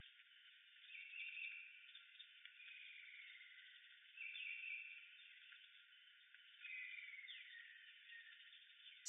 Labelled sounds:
Green Shrike-Vireo (Vireolanius pulchellus)
- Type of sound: song
- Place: Pipeline road, Panama
- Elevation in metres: 50
- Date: 2019-12-29 08:30